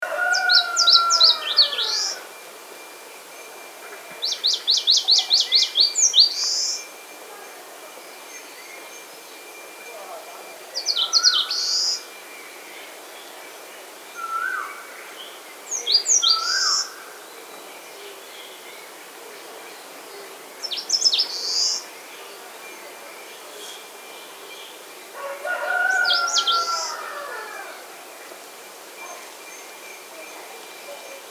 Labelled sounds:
Eastern Crowned Warbler (Phylloscopus coronatus)
- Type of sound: song
- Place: Hanzhong Shi, Shaanxi Sheng, China
- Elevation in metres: 650
- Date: 2016-05-16 08:30